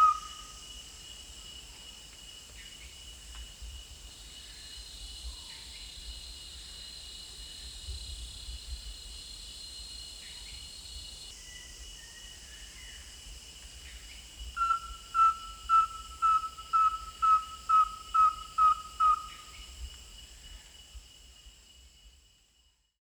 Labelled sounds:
Rusty-belted Tapaculo (Liosceles thoracicus)
- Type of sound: song